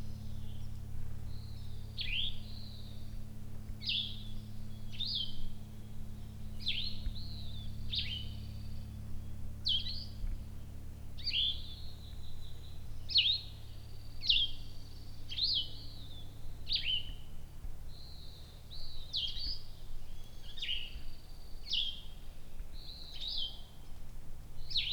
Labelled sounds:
Cassin's Vireo (Vireo cassinii)
- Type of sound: song